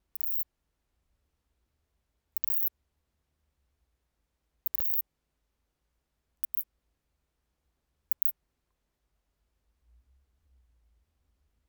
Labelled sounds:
Cyprian Plump Bush-cricket (Isophya mavromoustakisi)
- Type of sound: calling song
- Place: Mt. Troodos near Xandria, 2013-06-11 loc.1, Cyprus
- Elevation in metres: 1350
- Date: 2013-06-18